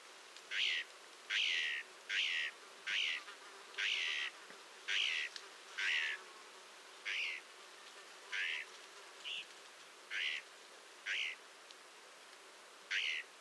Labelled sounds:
Hooded Grosbeak (Hesperiphona abeillei)
- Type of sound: begging call